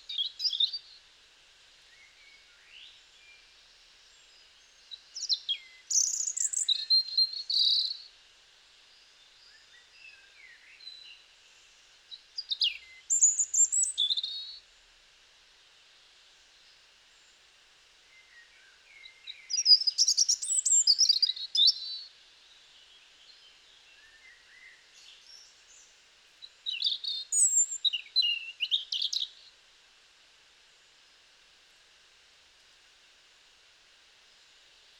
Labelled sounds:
European Robin (Erithacus rubecula)
- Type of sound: song